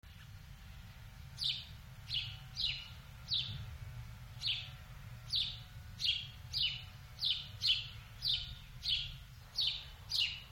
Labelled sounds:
House Sparrow (Passer domesticus)
- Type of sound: call, song
- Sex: male
- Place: oualidia, el jadida, marruecos, Morocco
- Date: 2017-06-21